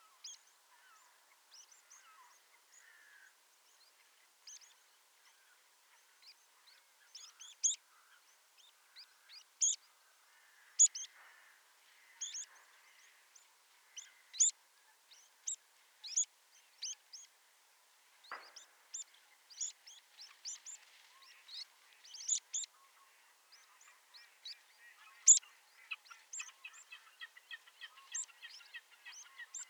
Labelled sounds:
European Rock Pipit (Anthus petrosus)
- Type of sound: flight call